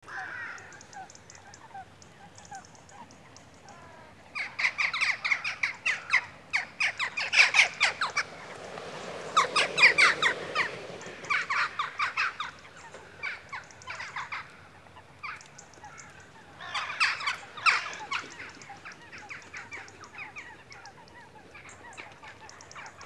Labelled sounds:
Western Jackdaw (Coloeus monedula)
- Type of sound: flight call
- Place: Arles, Bouches-du-Rhone, Provence-Alpes-Côte d'Azur, France
- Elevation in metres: 0
- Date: 1993-12-13 09:30